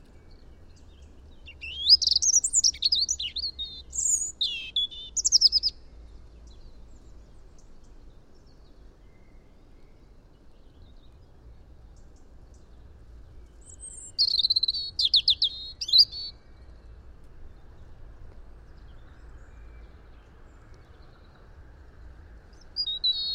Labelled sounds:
European Robin (Erithacus rubecula)
- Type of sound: song, wind and rain
- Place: F44 - LA-CHAPELLE-SUR-ERDRE, center, France
- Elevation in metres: 30
- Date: 2016-01-02 07:30
- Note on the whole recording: wildtronics Possible mimicry of Prunella modularis and /or Sylvia atricapilla in the first strophe